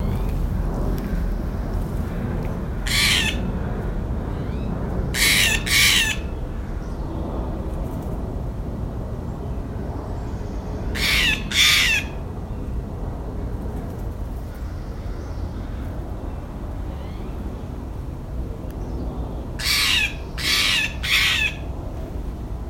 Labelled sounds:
Steller's Jay (Cyanocitta stelleri)
- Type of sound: call
- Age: adult
- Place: Wedgwood, Seattle, King County, Washington, United States
- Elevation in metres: 100
- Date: 2019-03-28 08:00
- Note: Recorded with Voice Memos on iPhone7, normalized to -3dB and converted to mp3. Beginning and end trimmed to remove noises by the recordist but otherwise no modifications